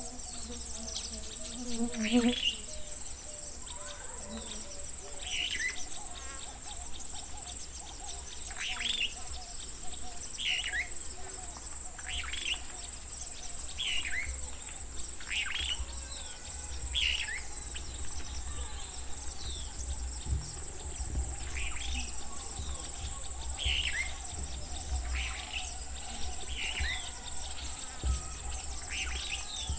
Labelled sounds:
Yellow-billed Shrike (Corvinella corvina)
- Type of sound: song